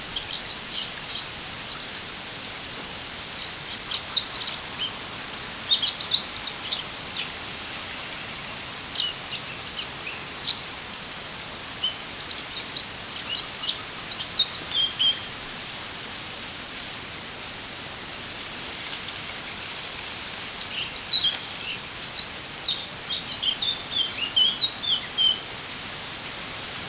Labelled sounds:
Eurasian Blackcap (Sylvia atricapilla)
- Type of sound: song
- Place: Santa Maria, Tavira, Faro, Portugal
- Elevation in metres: 10
- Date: 2019-03-29 10:15